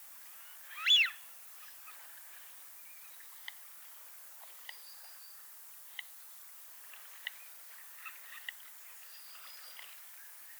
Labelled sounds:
Eurasian Wigeon (Mareca penelope)
- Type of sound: call